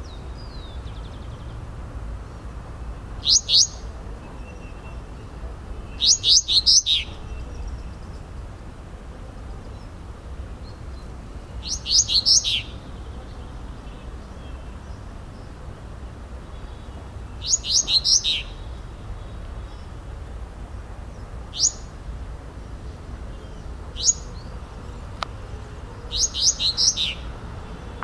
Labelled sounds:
Parrot-billed Seedeater (Sporophila peruviana)
- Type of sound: song